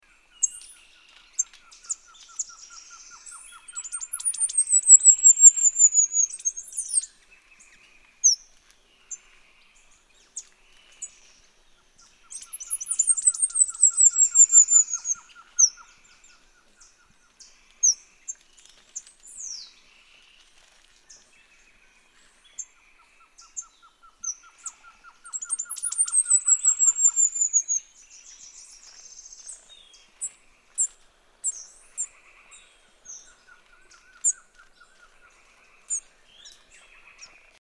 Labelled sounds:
Golden-eyed Flowerpiercer (Diglossa glauca)
- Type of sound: call, song
- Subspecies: tyrianthina
- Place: Condor Mirador, Zamora-Chinchipe, Ecuador
- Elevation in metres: 1450
- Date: 2011-08-16 07:00
- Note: natural vocalization; song from one of a pair, with a few calls from one or both, then flight calls at the end of the cut from both